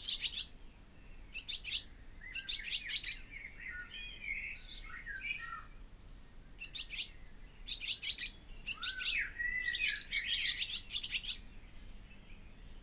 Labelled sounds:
Barn Swallow (Hirundo rustica)
- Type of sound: song